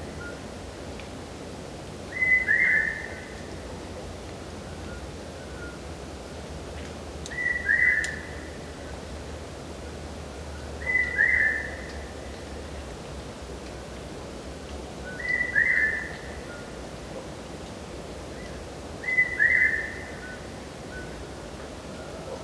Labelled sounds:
Large Hawk-Cuckoo (Hierococcyx sparverioides)
- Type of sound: song